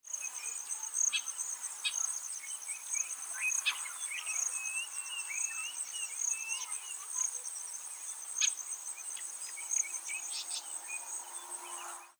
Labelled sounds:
White-shouldered Black Tit (Melaniparus guineensis)
- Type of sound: call, flight call
- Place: Ntoroko, Ntoroko, Western Region, Uganda
- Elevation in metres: 650
- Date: 2015-03-06 16:14
- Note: Two individuals chasing each other. Habitat: shrubland, acacia savanna